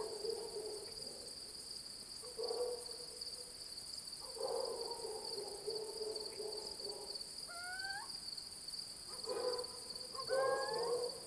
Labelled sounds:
House cricket (Acheta domesticus)
- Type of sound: calling song